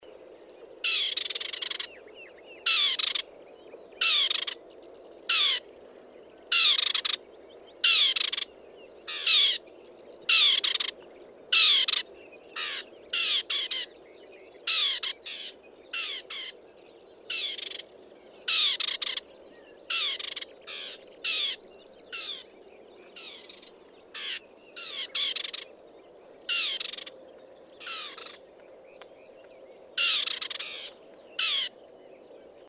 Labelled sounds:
Dartford Warbler (Curruca undata)
- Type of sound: alarm call
- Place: Serra de Rubió, Anoia, Catalunya, Spain
- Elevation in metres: 800
- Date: 2019-06-12 09:15
- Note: Two or three individuals in a very dense shrubland. Probably nest site or juveniles. Alarm call triggered by my presence